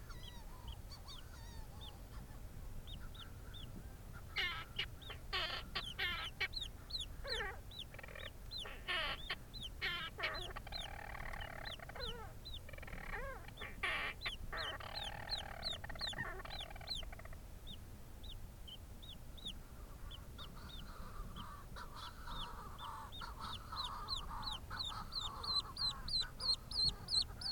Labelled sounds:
European Storm Petrel (Hydrobates pelagicus)